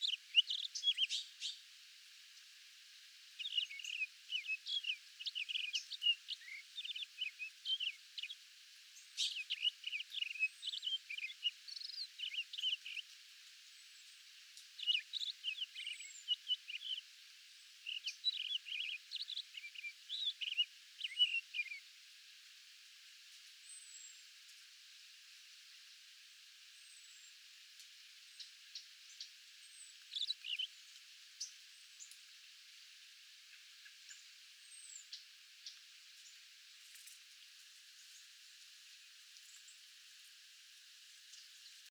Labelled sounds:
Townsend's Solitaire (Myadestes townsendi)
- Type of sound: song